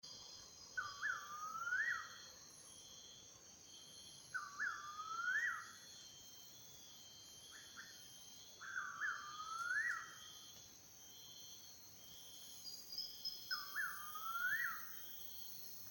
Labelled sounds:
Silky-tailed Nightjar (Antrostomus sericocaudatus)
- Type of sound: song
- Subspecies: mengeli
- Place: Pôrto Acre, Porto Acre, State of Acre, Brazil
- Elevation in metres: 150
- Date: 2018-08-04 04:50